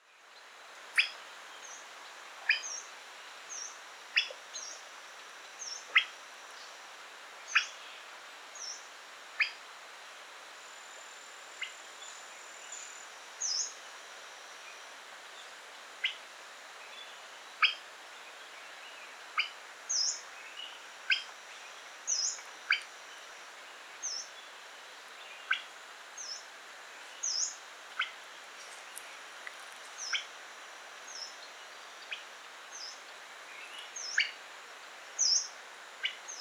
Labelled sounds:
White-breasted Waterhen (Amaurornis phoenicurus)
- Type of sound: call
- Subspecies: phoenicurus
- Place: Tham Nong Pa Fa, Thakhek, Khammouane, Laos
- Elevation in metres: 200
- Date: 2022-02-27 07:00
- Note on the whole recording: One ad. was seen shortly before in the same spot